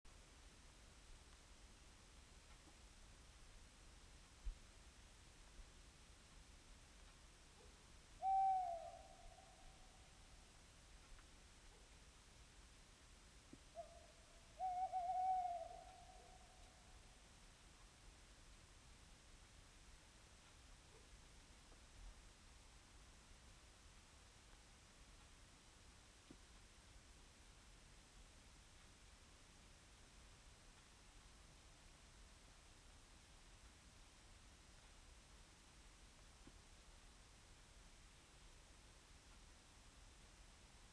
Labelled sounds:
Tawny Owl (Strix aluco)
- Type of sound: song
- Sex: male
- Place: Uppsala, Uppsala län, Sweden
- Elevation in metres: 30
- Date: 2021-03-05 21:00